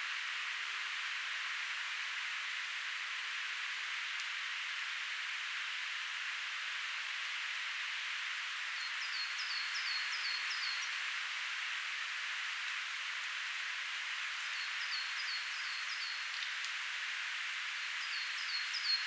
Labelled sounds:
Coal Tit (Periparus ater)
- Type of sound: song